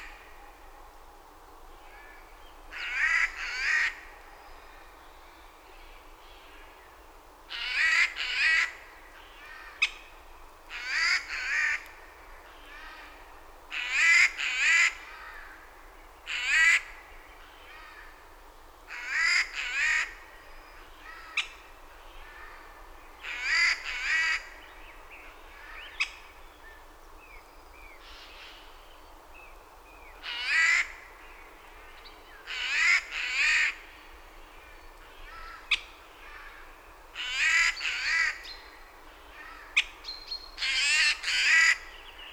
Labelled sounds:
Eurasian Jay (Garrulus glandarius)